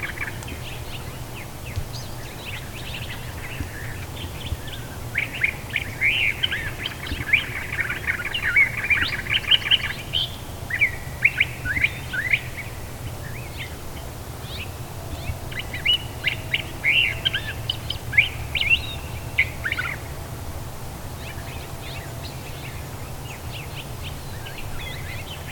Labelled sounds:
Curve-billed Thrasher (Toxostoma curvirostre)
- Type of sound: song